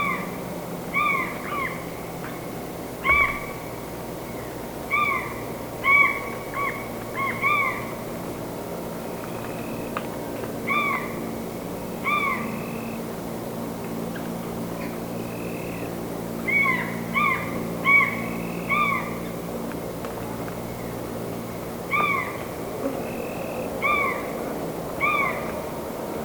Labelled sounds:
Brown Jay (Psilorhinus morio)